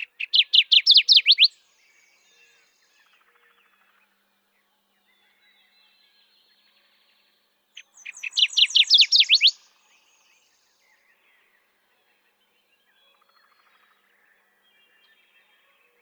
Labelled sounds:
Kirtland's Warbler (Setophaga kirtlandii)
- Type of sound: song